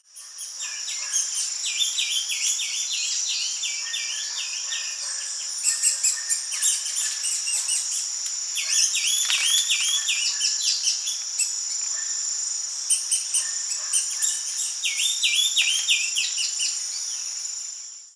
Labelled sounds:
White-winged Becard (Pachyramphus polychopterus)
- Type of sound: call
- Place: Talari Mountain Lodge, Costa Rica
- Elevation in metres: 850
- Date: 2019-07-24 08:00
- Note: Along the "Fruit Trail"